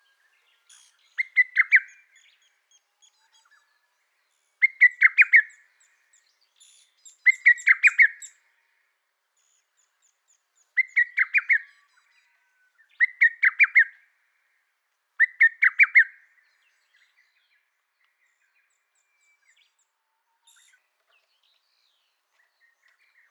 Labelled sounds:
Lesser Cuckoo (Cuculus poliocephalus)
- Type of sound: song
- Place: Miyakejima--Tairo-ike, Japan
- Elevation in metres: 20
- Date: 2009-06-09 10:30
- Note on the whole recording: At 25m distance in dense shrub. Normalised, 24dB HP 900Hz